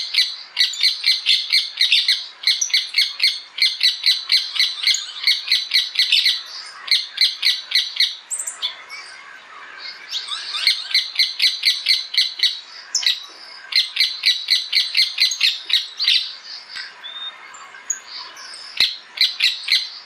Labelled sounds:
Rufous Hornero (Furnarius rufus)
- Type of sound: alarm call